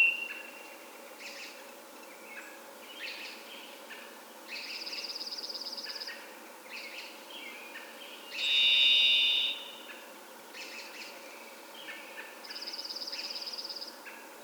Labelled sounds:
Varied Thrush (Ixoreus naevius)
- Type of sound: song